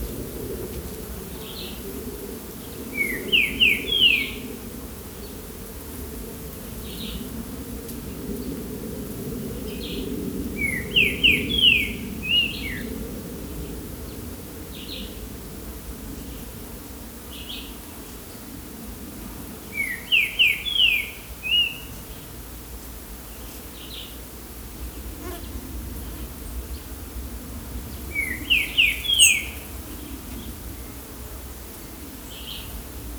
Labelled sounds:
Green-winged Saltator (Saltator similis)
- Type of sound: song
- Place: Motuca, State of São Paulo, Brazil
- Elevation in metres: 650
- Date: 2020-10-25 09:26